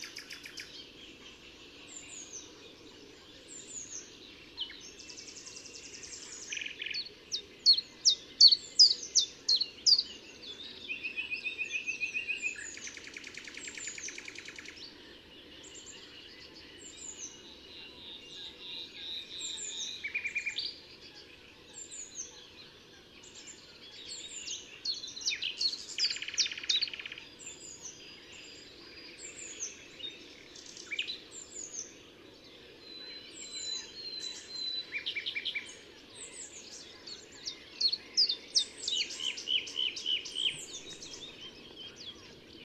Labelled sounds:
Common Chiffchaff (Phylloscopus collybita)
- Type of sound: song